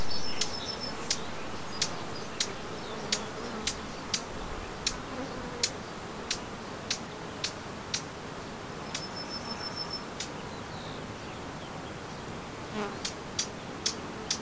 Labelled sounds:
Lesser Whitethroat (Curruca curruca)
- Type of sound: call
- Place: Gedser, Gedser bird observatory and ringing station (GFU), Denmark
- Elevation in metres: 5
- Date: 2016-06-04 13:24